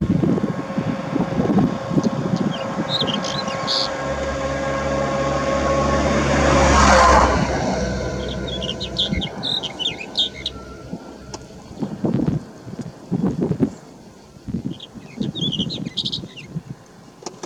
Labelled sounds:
Black Wheatear (Oenanthe leucura)
- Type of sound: song
- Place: Ain M'lila, Wilaya d'Oum El Bouaghi, Algeria
- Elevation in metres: 800
- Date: 2017-07-16 12:46